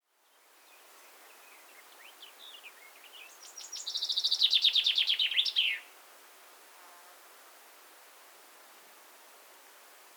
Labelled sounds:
Common Chaffinch (Fringilla coelebs)
- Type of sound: song
- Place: Laterns (near Damüls), Bregenz District, Vorarlberg, Austria
- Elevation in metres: 1700
- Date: 2022-05-27 11:00
- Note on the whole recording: krummholz (green alder) with scattered trees - timber line, song of a male with two variations